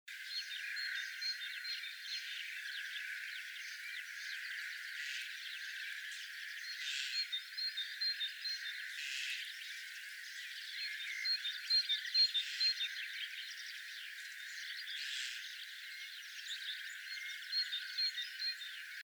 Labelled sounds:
Great Tit (Parus major)
- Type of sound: song
- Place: Gedser, Danmarksgade, Denmark
- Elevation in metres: 8
- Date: 2017-05-21 06:31
- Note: Low frequency cut away due to noise using Audition